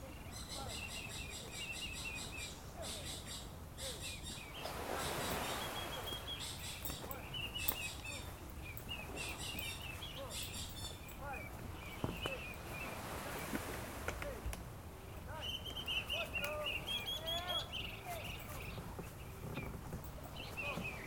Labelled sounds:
Little Bronze Cuckoo (Chrysococcyx minutillus)
- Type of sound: call